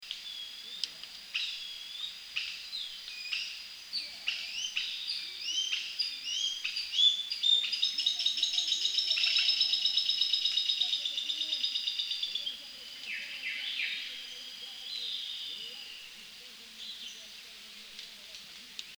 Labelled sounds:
Crescent-chested Puffbird (Malacoptila striata)
- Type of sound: song
- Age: adult
- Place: Reserva Biológica do Tinguá, Nova Iguaçu, RJ, Brazil
- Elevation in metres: 90
- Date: 2019-08-25 11:24